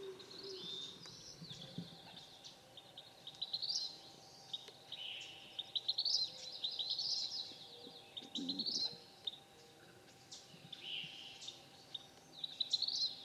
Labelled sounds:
Vermilion Flycatcher (Pyrocephalus obscurus)
- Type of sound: dawn song